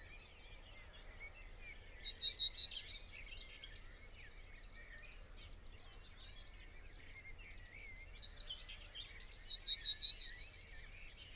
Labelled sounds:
Yellowhammer (Emberiza citrinella)
- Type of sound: song